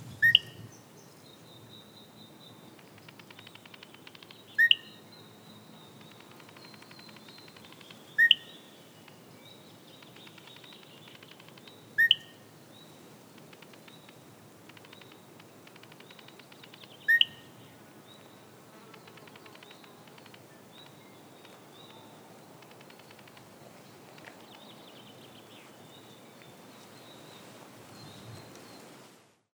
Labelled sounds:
New Zealand Fernbird (Poodytes punctatus)
- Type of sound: song